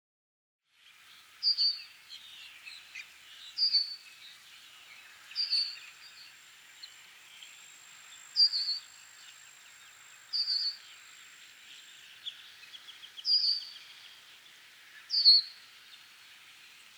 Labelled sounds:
Red-winged Blackbird (Agelaius phoeniceus)
- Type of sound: call, flight call
- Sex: male
- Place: Viera Wetlands, Florida, United States
- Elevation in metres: 10
- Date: 2014-04-17 10:11
- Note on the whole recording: in marsh, last few calls in flight